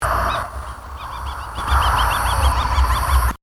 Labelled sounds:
Tropical Screech Owl (Megascops choliba)
- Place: Firminópolis, Goiás., Brazil
- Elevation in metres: 740
- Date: 2008-02-07 19:30
- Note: Rara vocalização. Ave preparando para caçar dentro da noite. Campo-cerrado com pastagens e muito gado na área